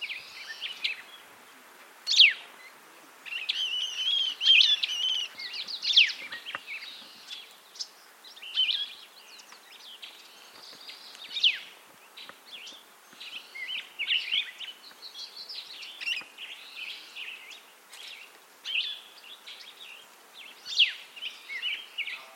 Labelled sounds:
Plumbeous Vireo (Vireo plumbeus)
- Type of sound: song